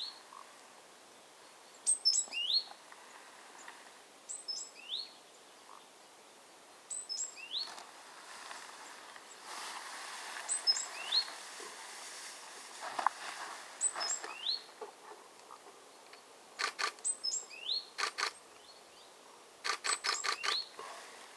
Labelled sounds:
Great Tit (Parus major)